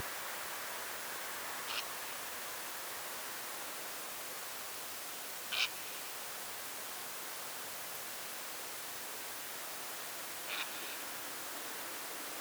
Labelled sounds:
Purple Heron (Ardea purpurea)
- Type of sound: nocturnal flight call
- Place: Solsonès (near Solsona), Lleida, Catalunya, Spain
- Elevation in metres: 700
- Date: 2020-07-17 02:30